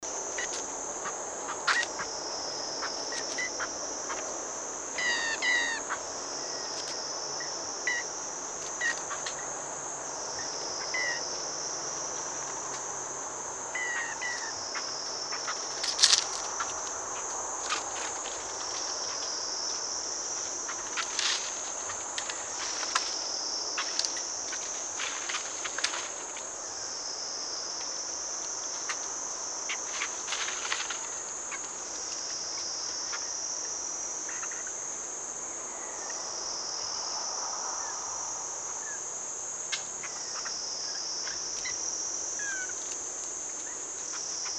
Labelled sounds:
Hoary-throated Barwing (Actinodura nipalensis)
- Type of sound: call, feeding contact calls
- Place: Dochula, Thimphu, Bhutan
- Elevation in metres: 3000
- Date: 2019-11-09 10:27